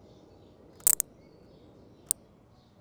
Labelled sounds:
Wood-louse Glandular Bush-cricket (Bradyporus oniscus)
- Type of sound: calling song
- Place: Andros, Greece